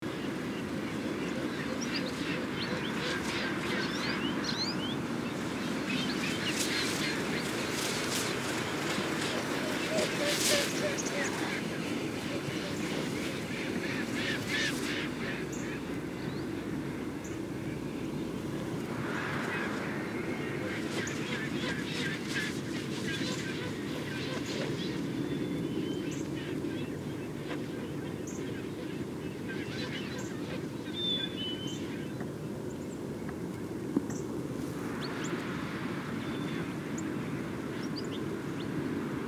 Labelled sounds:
American White Pelican (Pelecanus erythrorhynchos)
- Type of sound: wing noise
- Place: Grey Cloud Dunes SNA, Washington, Minnesota, United States
- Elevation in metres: 220
- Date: 2014-04-18 10:30
- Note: Part of a flock of ~300 pelicans riding thermals above me. Small groups sometimes flew very close over my head. This track includes only wing noise. Recorded with homemade parabolic reflector and Sony PCM-M10. Sunny and cool. No filtering